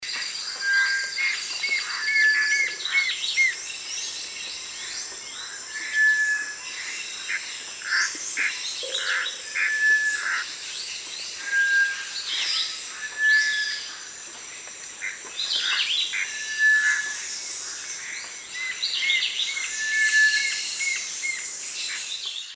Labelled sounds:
Sclater's Antwren (Myrmotherula sclateri)
- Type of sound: song
- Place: Guajará-Mirim, RO. c.20 km SE of Pakaas Palafitas Lodge, Brazil
- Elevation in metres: 130
- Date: 2003-03-28 08:20